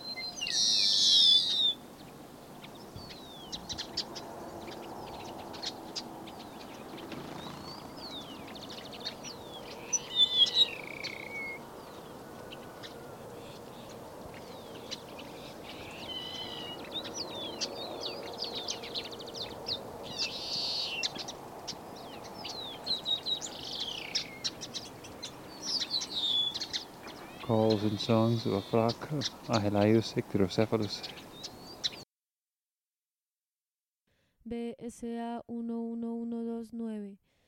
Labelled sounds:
Yellow-hooded Blackbird (Chrysomus icterocephalus)